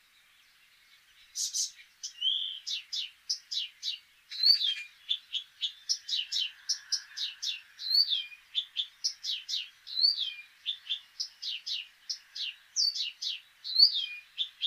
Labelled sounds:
Blyth's Reed Warbler (Acrocephalus dumetorum)
- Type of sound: song